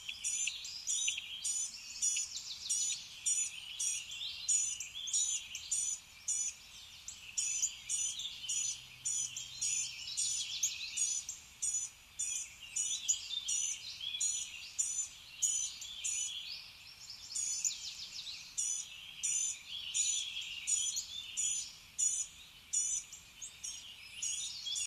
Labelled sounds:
Blue-grey Gnatcatcher (Polioptila caerulea)
- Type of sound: song